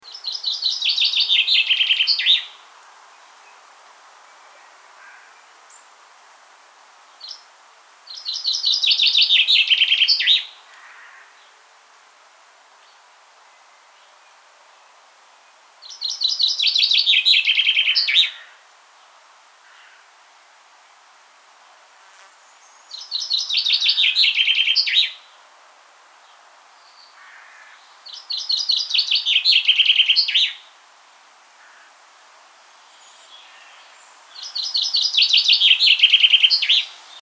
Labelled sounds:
Common Chaffinch (Fringilla coelebs)
- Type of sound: song
- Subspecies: gengleri
- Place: Ashdown Forest (near Friends carpark ), East Sussex, England, United Kingdom
- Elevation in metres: 170
- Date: 2016-06-13 12:36